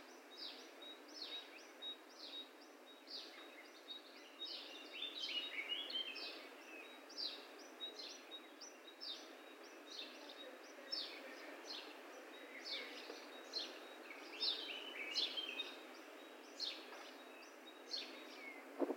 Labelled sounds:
House Sparrow (Passer domesticus)